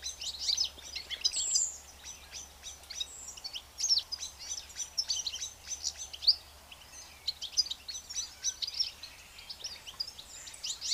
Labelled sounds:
Redwing (Turdus iliacus)